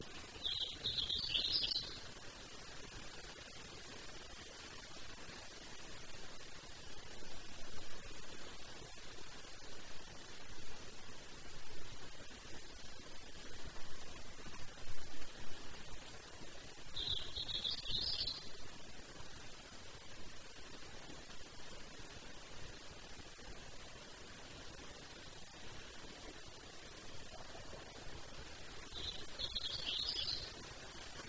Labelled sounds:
Blue Bunting (Cyanocompsa parellina)
- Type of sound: song
- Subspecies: indigotica
- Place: SE of Sayulita Nayarit Mexico, Mexico
- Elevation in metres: 40
- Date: 2017-06-17 10:00